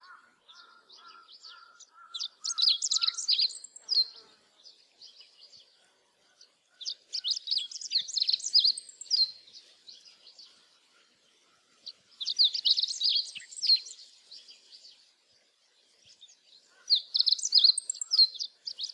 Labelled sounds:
Meadow Bunting (Emberiza cioides)
- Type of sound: song
- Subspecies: ciopsis
- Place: Erimo-chō, Hokkaidō, Japan
- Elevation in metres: 30
- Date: 2015-07-05 12:30